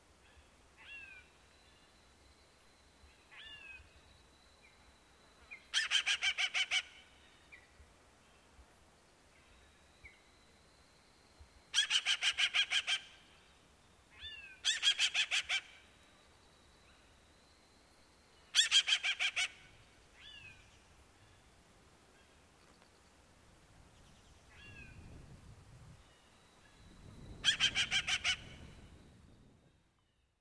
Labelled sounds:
Fox Kestrel (Falco alopex)
- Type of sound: call